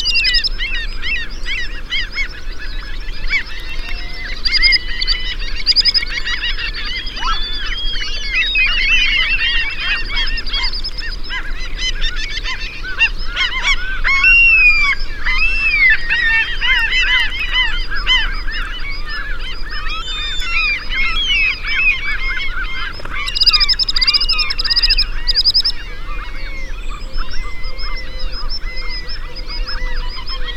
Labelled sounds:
Common Sandpiper (Actitis hypoleucos)